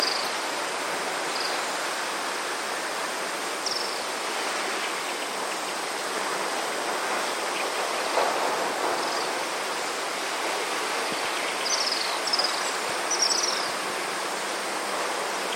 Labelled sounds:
Little Swift (Apus affinis)
- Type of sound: song
- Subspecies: singalensis
- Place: Valvan Dam, Lonavala, India
- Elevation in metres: 600
- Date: 2011-04-07 18:45
- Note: Group of birds flying overhead while calling